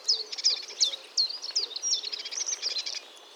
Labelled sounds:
Lesser Whitethroat (Curruca curruca)
- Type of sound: alarm call, call
- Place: Saint-Jean-Saint-Nicolas, Hautes-Alpes, Provence-Alpes-Côte d'Azur, France
- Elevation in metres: 1800
- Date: 2021-05-29 06:00